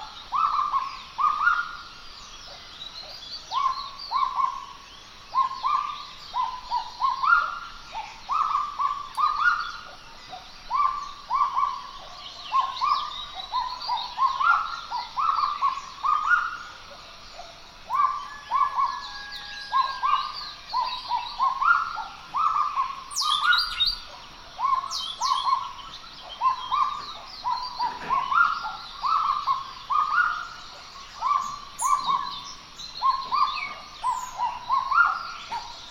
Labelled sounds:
Kagu (Rhynochetos jubatus)
- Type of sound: song